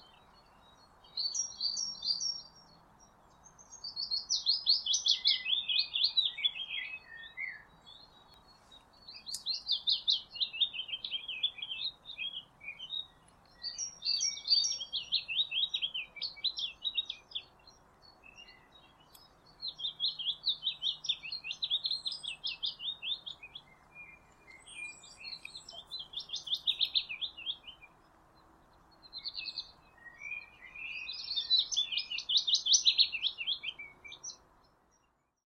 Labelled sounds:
Willow Warbler (Phylloscopus trochilus)
- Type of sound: song